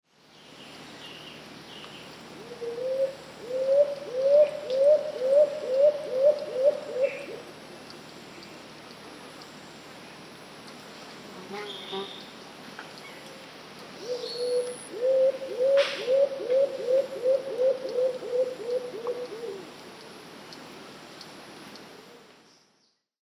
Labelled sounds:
Orange-bellied Fruit Dove (Ptilinopus iozonus)
- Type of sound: song
- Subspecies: iobiensis
- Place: Iniok, East Sepik Province, Papua New Guinea
- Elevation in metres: 45
- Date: 2010-06-17 15:40